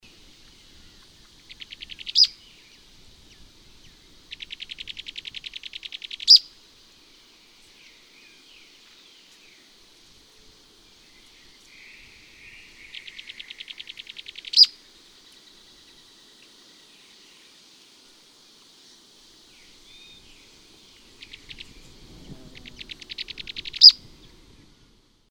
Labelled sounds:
Mouse-colored Tyrannulet (Phaeomyias murina)
- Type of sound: song
- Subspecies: murina
- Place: Palmeiras, Chapada Diamantina, Bahia., Brazil
- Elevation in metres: 800
- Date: 2001-11-21 07:17
- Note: Road to Lavrinha. Caatinga